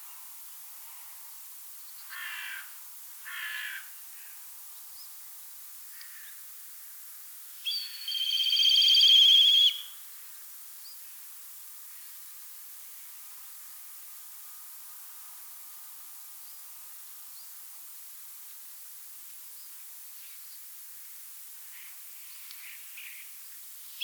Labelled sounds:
Black Kite (Milvus migrans)